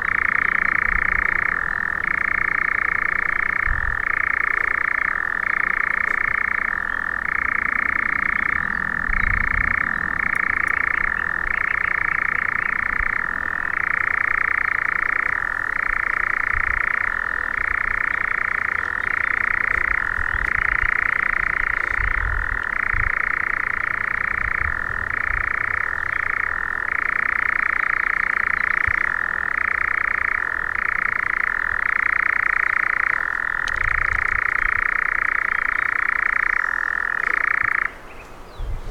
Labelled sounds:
European Nightjar (Caprimulgus europaeus)
- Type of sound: song